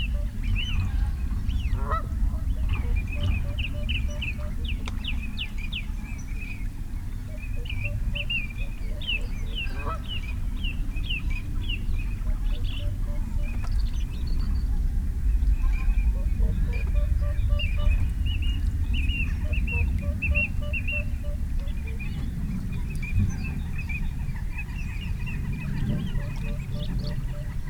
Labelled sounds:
Song Thrush (Turdus philomelos)
- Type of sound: song